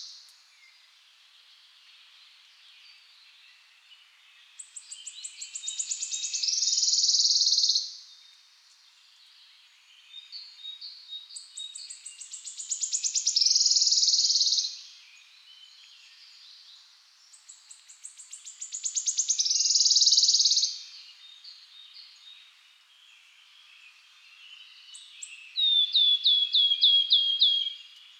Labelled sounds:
Wood Warbler (Phylloscopus sibilatrix)
- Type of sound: song